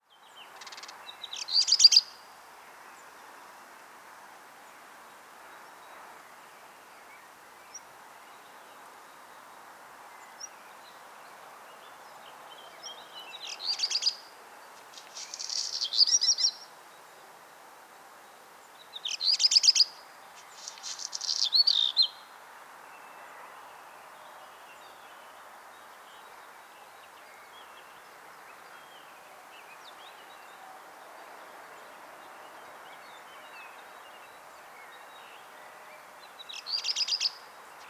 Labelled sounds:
Black Redstart (Phoenicurus ochruros)
- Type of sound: song
- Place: Le Garric, Tarn, Occitanie, France
- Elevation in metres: 320
- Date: 2017-04-01 19:45